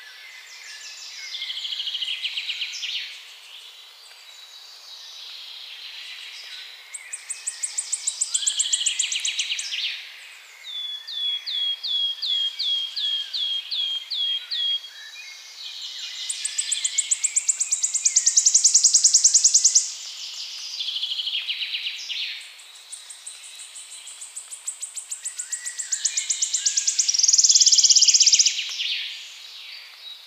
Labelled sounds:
Wood Warbler (Phylloscopus sibilatrix)
- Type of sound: song